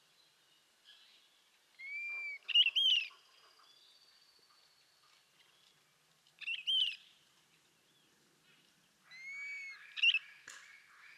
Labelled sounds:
Dusky-capped Flycatcher (Myiarchus tuberculifer)